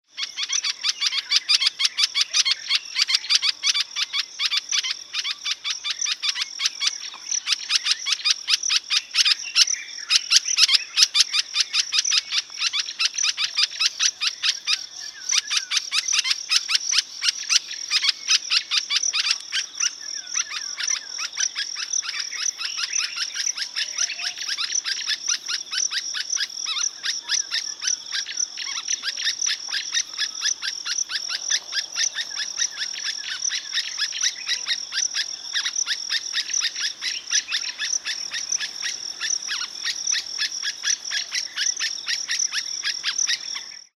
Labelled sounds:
Dark-capped Bulbul (Pycnonotus tricolor)
- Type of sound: call
- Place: Kilimanjaro Golf and Wildlife Estate, Usa River, Arusha, Tanzania
- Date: 2019-10-28 17:30